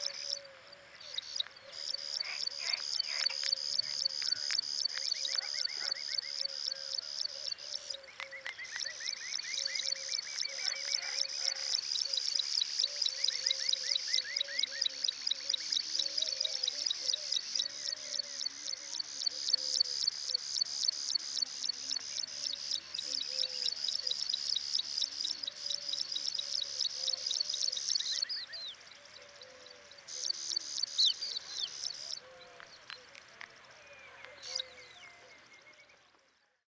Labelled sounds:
Delicate Prinia (Prinia lepida)
- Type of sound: song